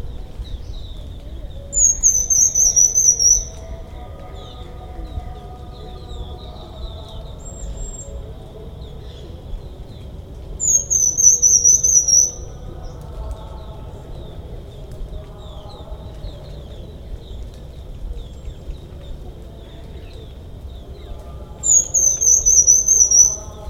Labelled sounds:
Nepal Cupwing (Pnoepyga immaculata)
- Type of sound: song